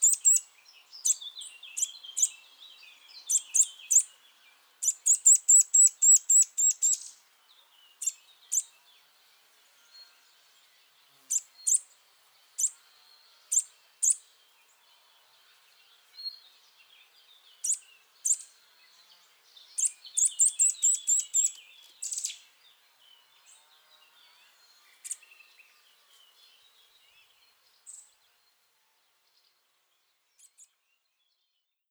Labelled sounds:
Eurasian Nuthatch (Sitta europaea)
- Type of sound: begging call